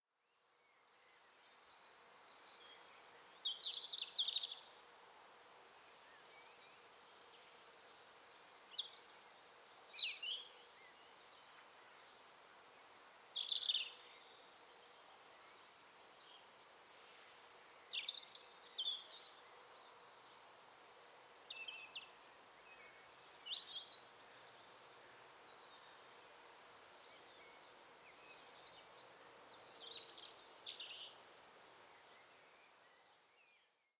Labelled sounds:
European Robin (Erithacus rubecula)
- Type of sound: song
- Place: Panazol, Haute-Vienne, Nouvelle-Aquitaine, France
- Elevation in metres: 300
- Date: 2020-03-21 07:31